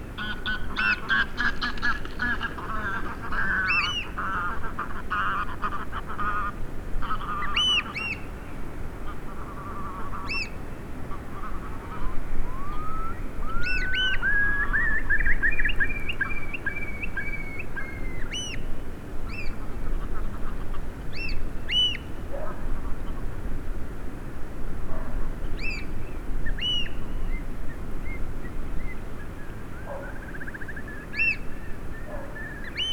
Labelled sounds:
Greylag Goose (Anser anser)